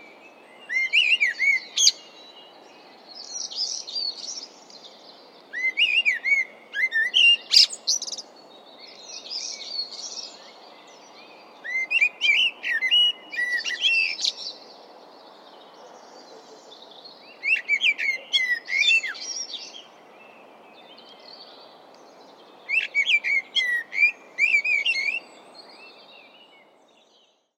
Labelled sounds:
Common Blackbird (Turdus merula)
- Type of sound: song